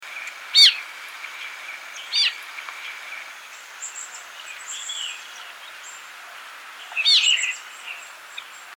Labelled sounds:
Sri Lanka Swallow (Cecropis hyperythra)
- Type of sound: flight call
- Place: Sinharaja NP, Ratnapura, Sri Lanka
- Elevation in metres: 500
- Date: 2014-12-12